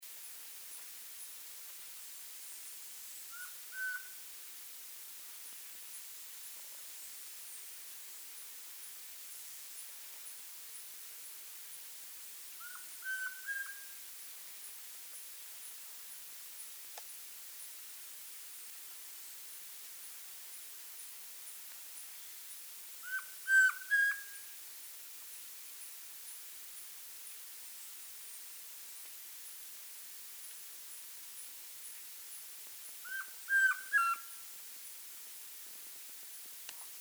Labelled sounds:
Rusty-tinged Antpitta (Grallaria przewalskii)
- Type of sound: song
- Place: Camp Runamok, Bosque de Proteccion Alto Mayo, San Martin, Peru
- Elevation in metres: 2100
- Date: 2002-07-03 11:00
- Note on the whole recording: Response to whistled imitation from a bird on the ground, hopping up a shallow slope. Tangled undergrowth, possible one of those recorded in XC132135